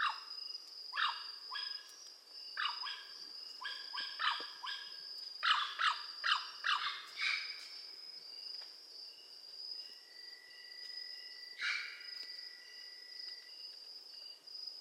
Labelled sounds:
Black-throated Magpie-Jay (Calocitta colliei)
- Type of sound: call
- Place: Panuco Road, Sinaloa, Mexico
- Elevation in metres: 600
- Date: 2019-04-23 06:07
- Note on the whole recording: not seen; calls at dawn, first diurnal bird species vocalizing; interval shortened at 0:42, after which a set of calls, apparently a single bird in flight, about two minutes later than the first recording